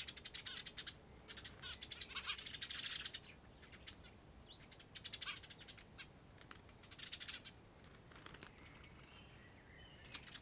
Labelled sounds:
Eurasian Tree Sparrow (Passer montanus)